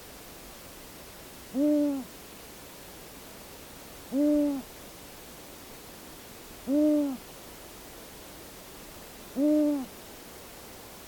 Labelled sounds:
Long-eared Owl (Asio otus)